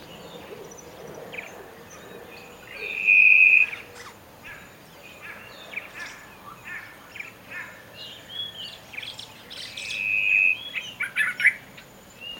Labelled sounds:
Brubru (Nilaus afer)
- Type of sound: masl approx call
- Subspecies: massaicus
- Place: Lake Baringo, Kenya
- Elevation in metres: 970
- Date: 2023-04-08 16:30